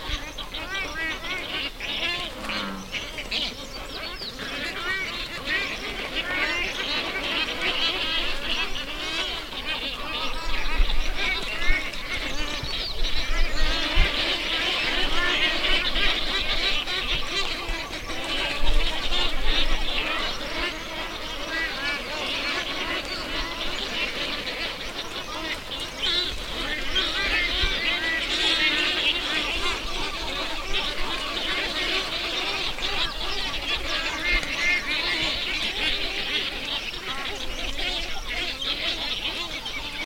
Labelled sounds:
White-faced Ibis (Plegadis chihi)
- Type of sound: song